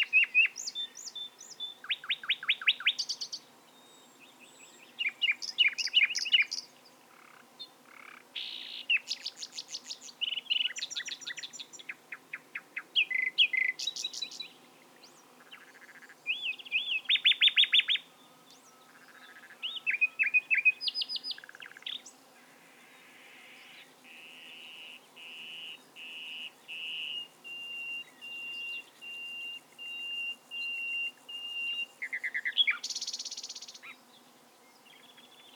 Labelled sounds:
Common Nightingale (Luscinia megarhynchos)
- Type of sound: song